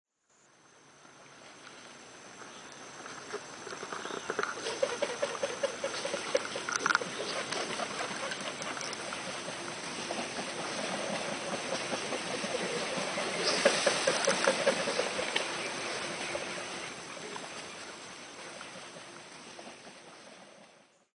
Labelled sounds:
Black Vulture (Coragyps atratus)
- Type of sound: wing-beats
- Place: Bairro do Jaceguava, São Paulo, SP, Brazil
- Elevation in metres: 760
- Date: 2009-04-09 11:00
- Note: • 150 indiv